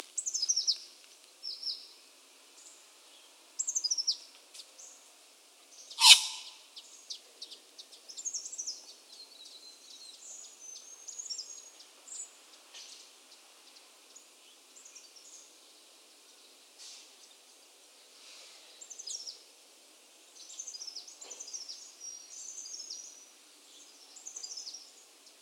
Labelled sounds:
Yellow-rumped Thornbill (Acanthiza chrysorrhoa)
- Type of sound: call
- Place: Alonnah, Kingborough Council, Tasmania, Australia
- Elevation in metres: 0
- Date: 2023-04-13 09:00